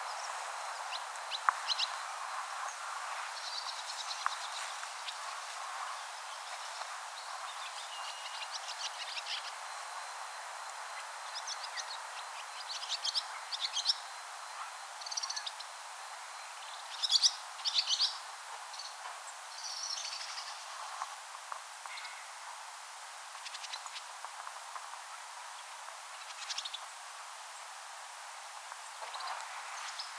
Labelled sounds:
Barn Swallow (Hirundo rustica)
- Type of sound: song
- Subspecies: tytleri
- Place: Rechka Mishiha village at Baikal Ringing Station, Tankhoy, Irkutsk, Russian Federation
- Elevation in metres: 461
- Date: 2018-05-26 16:38
- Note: Volume increase and high pass using Audacity. Also, have cut away noise